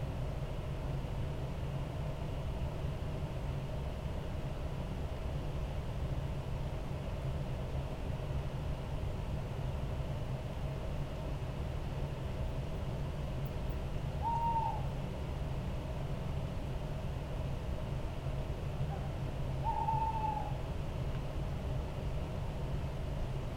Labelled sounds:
Tawny Owl (Strix aluco)
- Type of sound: call